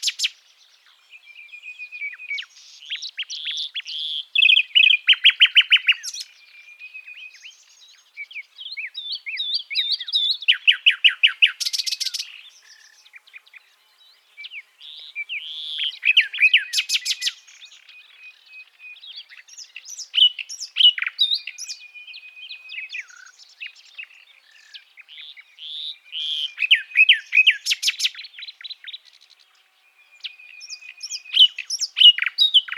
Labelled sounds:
Common Nightingale (Luscinia megarhynchos)
- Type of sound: song